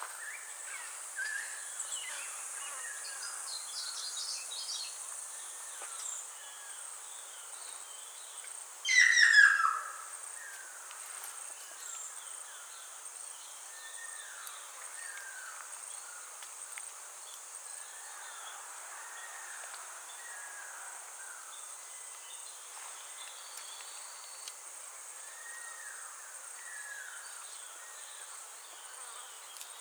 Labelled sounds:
Giant Coua (Coua gigas)
- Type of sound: song